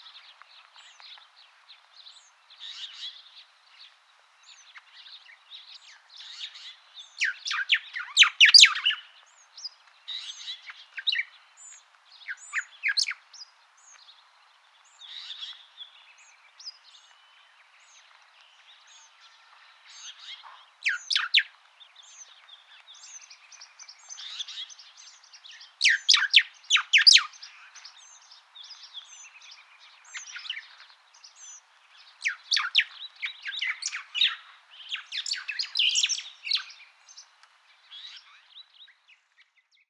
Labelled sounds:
White-browed Sparrow-Weaver (Plocepasser mahali)